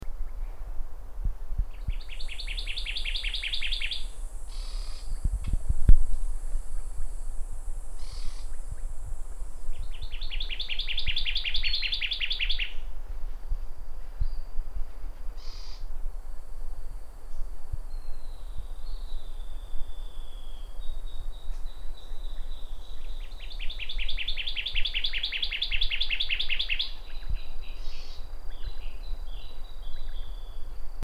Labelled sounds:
Bangwa Forest Warbler (Bradypterus bangwaensis)
- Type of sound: song
- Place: Babanki, Mezam, Northwest, Cameroon
- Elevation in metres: 2100
- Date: 2015-11-26 17:30